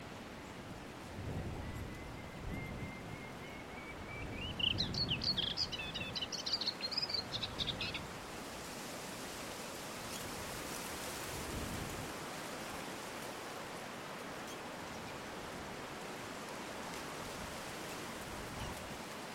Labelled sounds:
Moustached Warbler (Acrocephalus melanopogon)
- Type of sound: song
- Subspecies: melanopogon
- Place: Réserve naturelle des Marais du Vigueiras, Camargue, France
- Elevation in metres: 0
- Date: 2019-04-13 08:30
- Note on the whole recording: The wind makes the singer remained hidden. Typical Camargue early spring atmosphere on a windy day